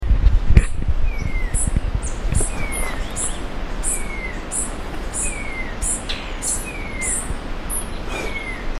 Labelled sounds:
Yellow-throated Bush Tanager (Chlorospingus flavigularis)
- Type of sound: call
- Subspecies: hiaticolus
- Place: Tunnel near Tarapoto, San Martin, Peru
- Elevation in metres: 1000
- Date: 2006-09-26 06:00
- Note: A small group